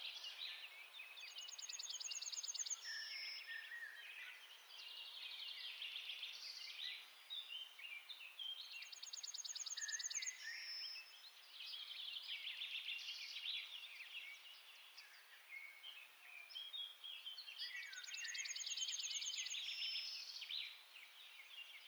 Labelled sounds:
Yellowhammer (Emberiza citrinella)
- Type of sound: song